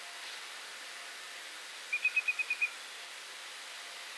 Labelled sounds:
Eurasian Whimbrel (Numenius phaeopus)
- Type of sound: nocturnal flight call
- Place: Plaça Vila VNG - Catalunya, Spain
- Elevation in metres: 20
- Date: 2022-09-01 03:48